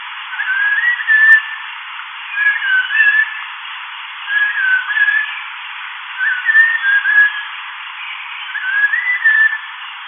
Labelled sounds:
Short-tailed Akalat (Sheppardia poensis)
- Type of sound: territorial song
- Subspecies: kungwensis
- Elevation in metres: 2450
- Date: 2005-11-18 16:54